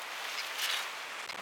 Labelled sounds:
Marmora's Warbler (Curruca sarda)
- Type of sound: call
- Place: Arrondissement d'Arles (near Arles), Bouches-du-Rhone, Provence-Alpes-Côte d'Azur, France
- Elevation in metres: 0
- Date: 2022-04-01 10:00